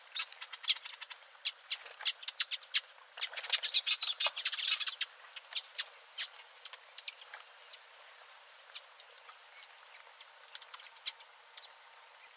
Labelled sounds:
Black-headed Weaver (Ploceus melanocephalus)